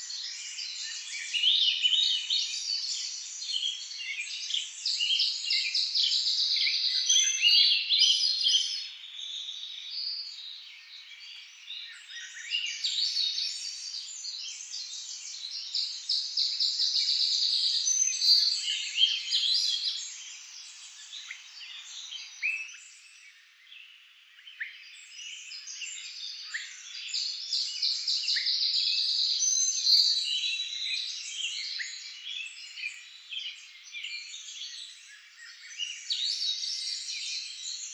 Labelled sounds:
Swainson's Thrush (Catharus ustulatus)
- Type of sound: song